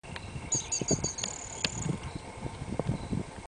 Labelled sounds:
Striolated Tit-Spinetail (Leptasthenura striolata)
- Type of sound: call
- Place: Passos Maia, Santa Catarina, Brazil
- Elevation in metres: 1007
- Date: 2008-10-08 11:45